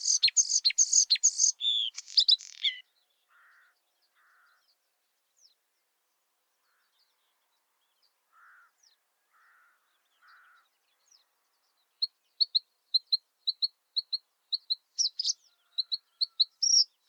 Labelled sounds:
Bluethroat (Luscinia svecica)
- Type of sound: song